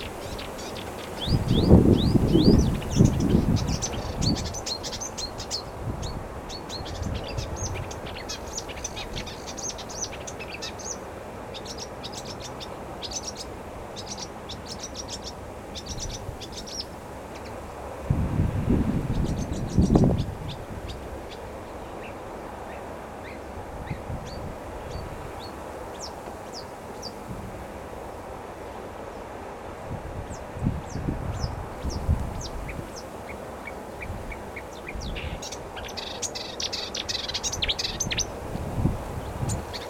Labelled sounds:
Marsh Warbler (Acrocephalus palustris)
- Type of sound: song